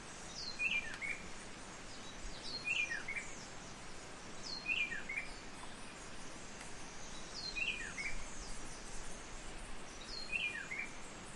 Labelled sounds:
Grey-breasted Wood Wren (Henicorhina leucophrys)
- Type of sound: song